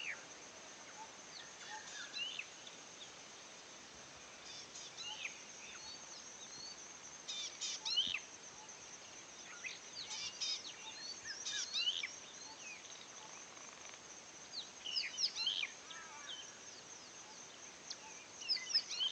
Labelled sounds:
Rattling Cisticola (Cisticola chiniana)
- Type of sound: song